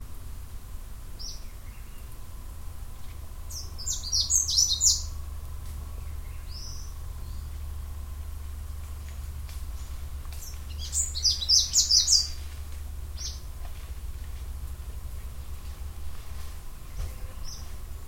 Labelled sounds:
Chestnut-capped Warbler (Basileuterus delattrii)
- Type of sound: song
- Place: Paquiló, Beltrán, Cundinamarca, Colombia
- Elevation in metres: 280
- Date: 2017-12-06 02:02